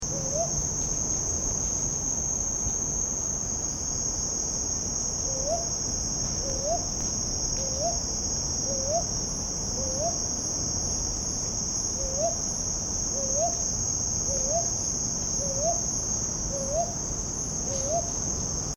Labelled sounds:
Brown Hawk-Owl (Ninox scutulata)
- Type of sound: call
- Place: Bukit Timah Nature Reserve, Singapore
- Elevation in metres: 70
- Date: 2016-10-31 19:00